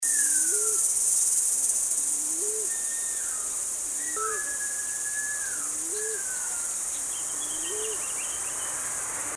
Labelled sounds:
Malagasy Turtle Dove (Nesoenas picturatus)
- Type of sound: call
- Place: Zombitse-Vohibasia National Park, Madagascar
- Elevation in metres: 800
- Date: 2013-11-23 11:00